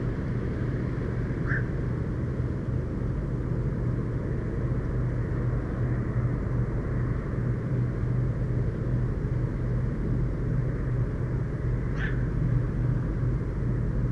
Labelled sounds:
Black-crowned Night Heron (Nycticorax nycticorax)
- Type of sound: nocturnal flight call
- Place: Saint-Junien, Haute-Vienne, Nouvelle-Aquitaine, France
- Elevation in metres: 220
- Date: 2023-03-16 04:48